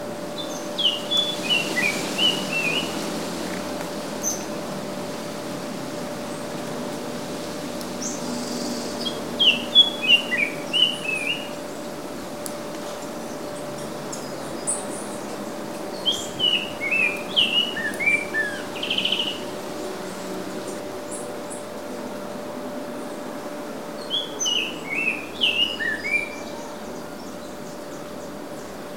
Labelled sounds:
Black-thighed Grosbeak (Pheucticus tibialis)
- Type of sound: song
- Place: Casa Tangara dowii - for birdwatching, Provincia de Cartago, Costa Rica
- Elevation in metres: 2000
- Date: 2019-07-22 06:30
- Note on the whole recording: Same individual as in XC497196